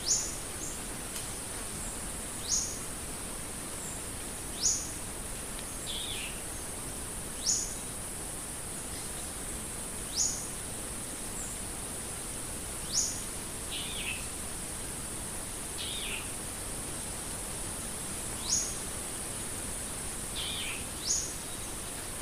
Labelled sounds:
Plain Xenops (Xenops minutus)
- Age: adult
- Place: Goianinha, State of Rio Grande do Norte, Brazil
- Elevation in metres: 120
- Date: 2022-05-12 10:30